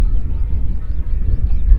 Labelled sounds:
Water Pipit (Anthus spinoletta)
- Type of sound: song
- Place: Val d'Aran, Lleida, Catalunya, Spain
- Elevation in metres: 1800
- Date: 2020-07-13 10:30